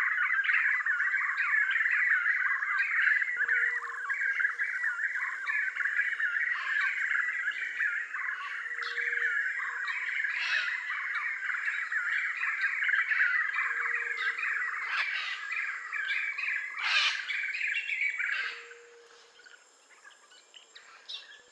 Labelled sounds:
Black-fronted Nunbird (Monasa nigrifrons)